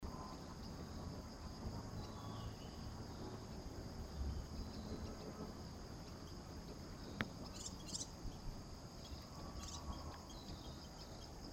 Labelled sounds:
Black-chinned Yuhina (Yuhina nigrimenta)
- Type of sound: call
- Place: Tashiding, West Sikkim, India
- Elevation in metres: 1400
- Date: 2017-05-27 11:46